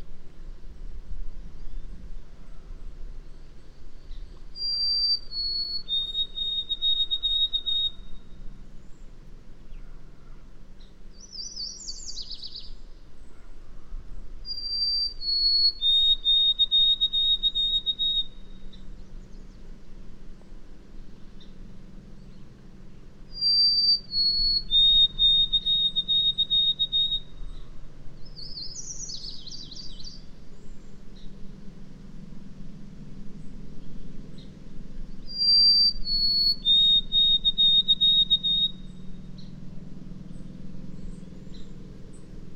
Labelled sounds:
White-throated Sparrow (Zonotrichia albicollis)
- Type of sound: song